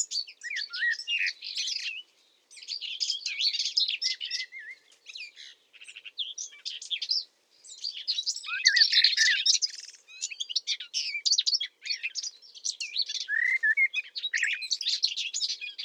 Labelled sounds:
Common Whitethroat (Curruca communis)